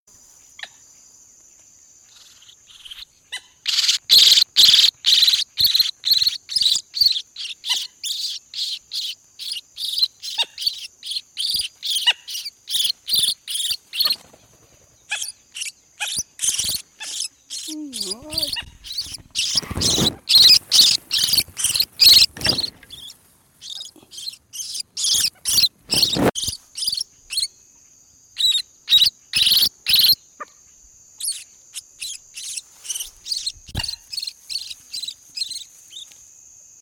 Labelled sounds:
Common Gallinule (Gallinula galeata)
- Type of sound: call
- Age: juvenile
- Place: Agronomia UFGO - Rio Meia Ponte/Córrego Samambaia., Brazil
- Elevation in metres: 800
- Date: 2017-12-18 08:00
- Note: Galinha d'agua alimentando sua prole. Igarapés do Rio Meia Ponte - Agronomia UFGO